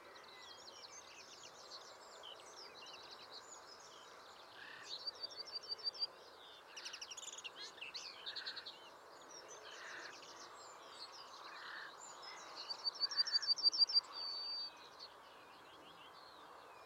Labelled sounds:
Yellowhammer (Emberiza citrinella)